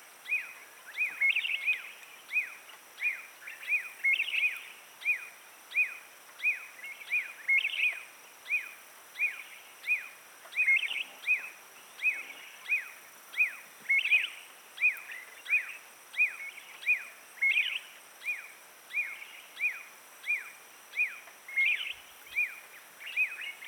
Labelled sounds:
Black-backed Puffback (Dryoscopus cubla)
- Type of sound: song
- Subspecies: nairobiensis
- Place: Rhino Valley, Tsavo West National Park, Taita-Taveta County, Kenya
- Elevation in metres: 900
- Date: 2022-11-18 16:46
- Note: Singing in arid savannah. Recording amplified, notch filter applied at 5500 kHz to reduce undefined background noise, high pass filter applied using Audacity